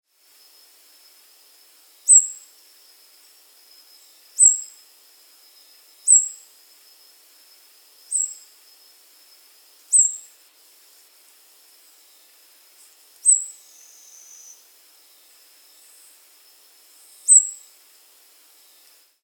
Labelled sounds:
White-throated Daggerbill (Schistes albogularis)
- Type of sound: call
- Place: Reserva Las Tangaras, Mindo, Pichincha, Ecuador
- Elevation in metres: 1400
- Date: 2013-12-07 13:59